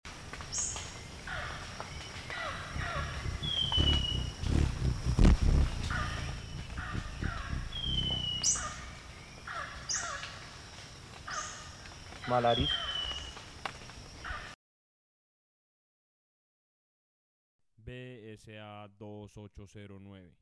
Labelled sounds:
Great-billed Hermit (Phaethornis malaris)
- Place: PNN Chiribiquete, cuñaré, Colombia
- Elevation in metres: 350
- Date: 2000-01-11